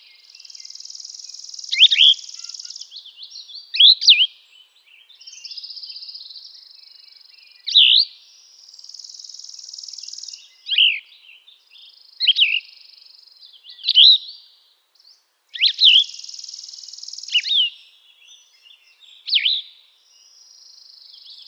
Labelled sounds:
Cassin's Vireo (Vireo cassinii)